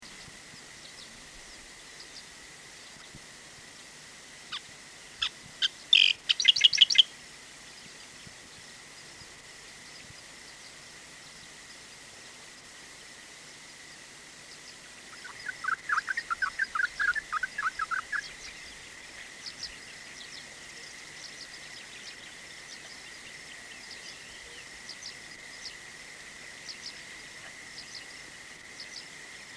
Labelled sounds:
Striated Grassbird (Megalurus palustris)
- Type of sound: song
- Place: Ang Trapeang Thmaw, Cambodia
- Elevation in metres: 100